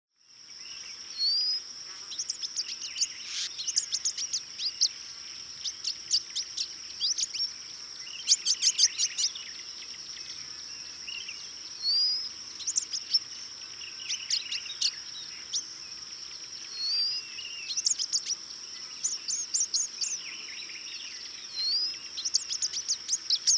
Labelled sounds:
Pin-tailed Whydah (Vidua macroura)